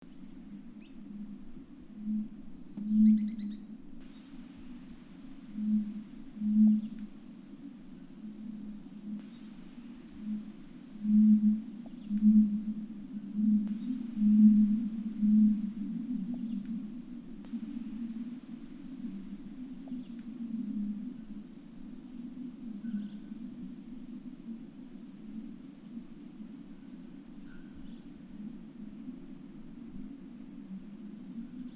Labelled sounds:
Red-ruffed Fruitcrow (Pyroderus scutatus)
- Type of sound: song
- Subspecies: scutatus
- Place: São Miguel Arcanjo, São Paulo, Brazil
- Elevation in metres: 800
- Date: 2014-10-18 11:30
- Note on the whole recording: FCF01344 - Fonoteca Casa da Floresta